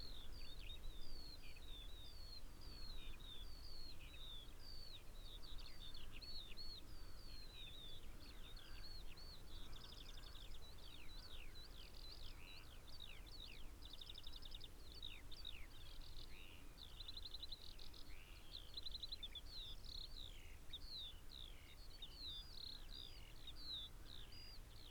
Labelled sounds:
Eurasian Skylark (Alauda arvensis)
- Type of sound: song